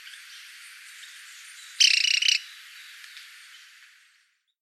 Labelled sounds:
Yellow Tyrannulet (Capsiempis flaveola)
- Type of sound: call
- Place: Mindo, Pichincha, Ecuador
- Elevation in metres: 1200
- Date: 2015-04-11 09:30